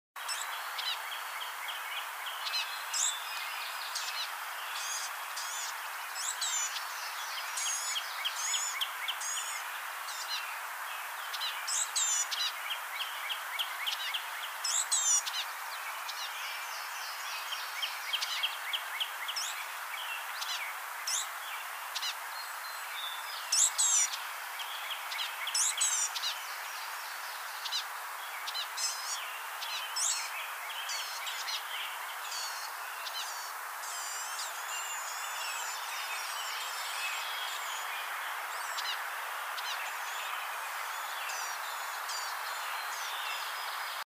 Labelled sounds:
Blue-grey Gnatcatcher (Polioptila caerulea)
- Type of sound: call, song
- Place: Morton Arboretum, DuPage County, Illinois, United States
- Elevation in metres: 220
- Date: 2016-04-23 08:26